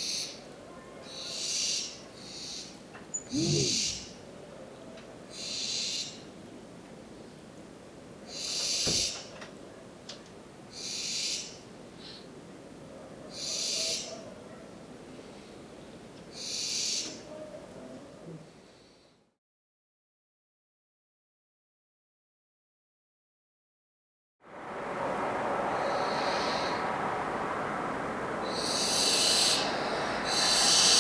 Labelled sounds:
Western Barn Owl (Tyto alba)